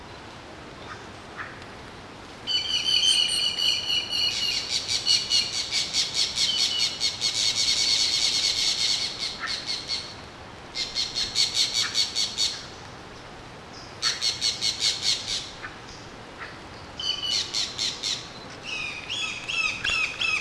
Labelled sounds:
Green Jay (Cyanocorax luxuosus)
- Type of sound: alarm call, call
- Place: Reserva del Merendón, Sendero de la Coca Cola. San Pedro Sula, Cortés, Honduras
- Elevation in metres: 360
- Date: 2014-10-26 09:30
- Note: Al menos un grupo de 5 Urracas verdes... al final de la grabación dos Urracas Café o Pias, vuelan hasta el árbol donde se encontraban las urracas verdes